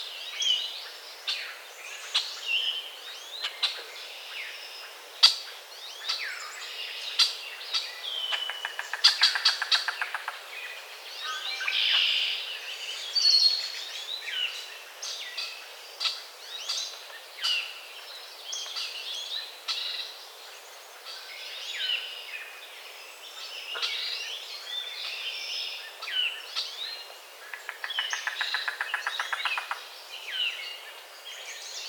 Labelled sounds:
Yellow-billed Cuckoo (Coccyzus americanus)
- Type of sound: call